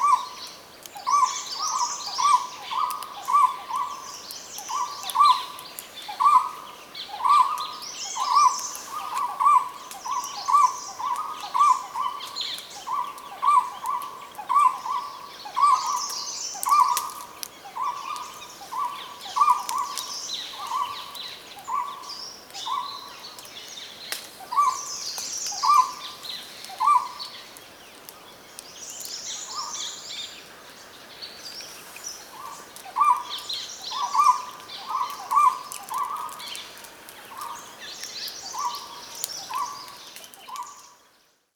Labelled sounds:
Golden-throated Barbet (Psilopogon franklinii)
- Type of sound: song